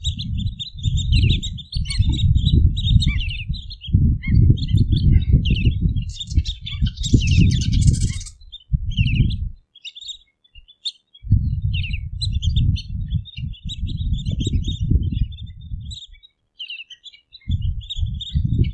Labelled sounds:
Short-billed Dowitcher (Limnodromus griseus)
- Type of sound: call
- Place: Davis Wetlands, Yolo County, CA, United States
- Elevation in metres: 0
- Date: 2016-07-24 20:00
- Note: One calling among several thousand Long-billed Dowitchers